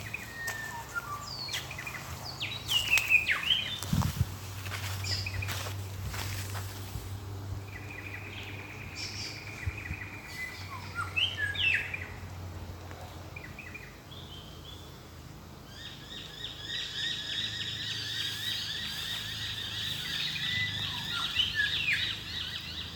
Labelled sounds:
Grey Shrikethrush (Colluricincla harmonica)
- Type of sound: song
- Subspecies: harmonica
- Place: Aspley, Brisbane City, Queensland, Australia
- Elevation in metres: 30
- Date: 2021-03-28 10:06